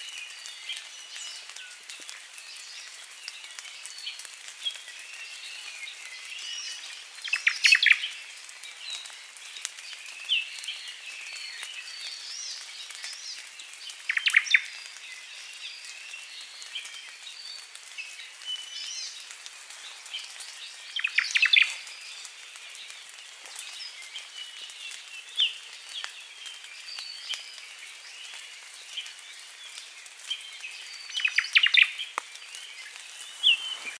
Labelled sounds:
Omao (Myadestes obscurus)
- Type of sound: song